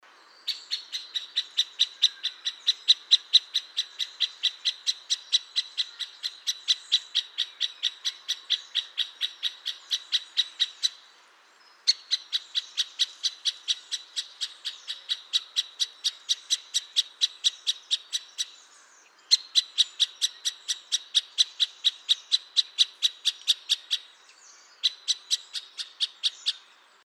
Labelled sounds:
Middle Spotted Woodpecker (Dendrocoptes medius)
- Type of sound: call
- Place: Destelbergen, Oost-Vlaanderen, Belgium
- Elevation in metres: 10
- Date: 2021-01-26